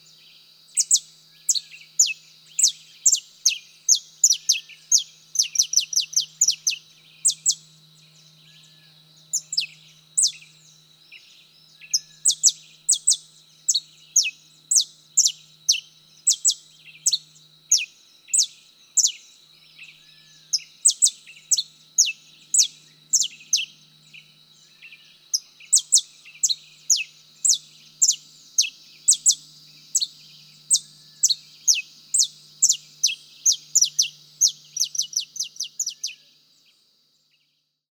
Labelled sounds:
Saffron Finch (Sicalis flaveola)
- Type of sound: canto